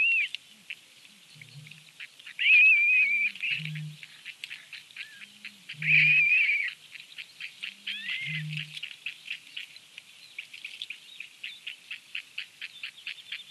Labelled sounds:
Eurasian Bittern (Botaurus stellaris)